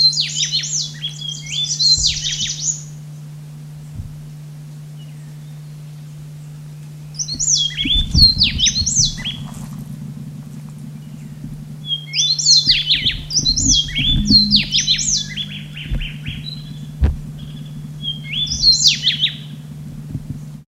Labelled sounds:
Happy Wren (Pheugopedius felix)